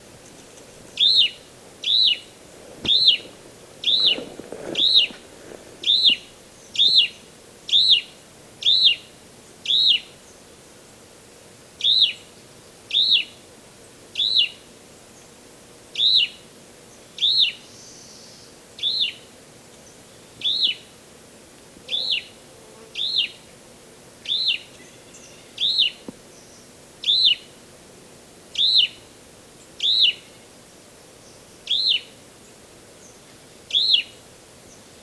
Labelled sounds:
Hutton's Vireo (Vireo huttoni)
- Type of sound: call
- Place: Milpa Alta (near Ciudad de México), Ciudad de México, Mexico
- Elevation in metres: 2800
- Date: 2021-11-14 09:00